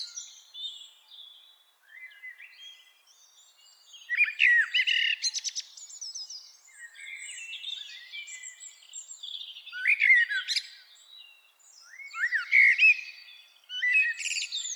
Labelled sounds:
Common Blackbird (Turdus merula)
- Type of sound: dawn song